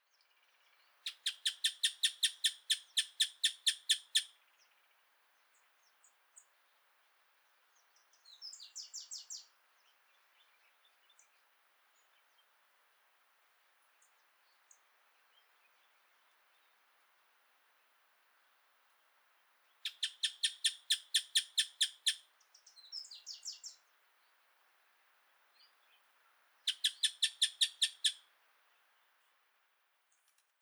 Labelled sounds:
Grey-headed Kingfisher (Halcyon leucocephala)
- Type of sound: call
- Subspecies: leucocephala
- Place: Diembéring (dunes), Oussouye, Casamance, Senegal
- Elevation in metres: 10
- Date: 2017-03-07 08:00